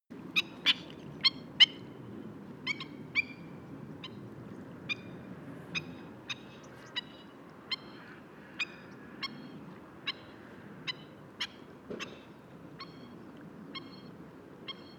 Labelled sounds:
Black-winged Stilt (Himantopus himantopus)
- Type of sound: call
- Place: Budai Township, Taiwan
- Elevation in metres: 0
- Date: 2020-11-04 11:30